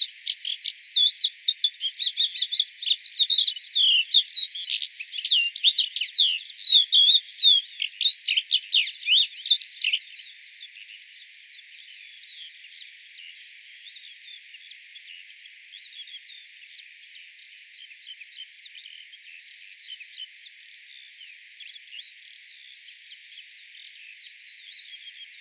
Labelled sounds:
Crested Lark (Galerida cristata)
- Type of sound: song